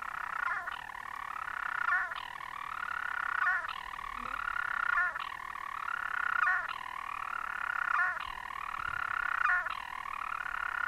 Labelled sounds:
European Storm Petrel (Hydrobates pelagicus)
- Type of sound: song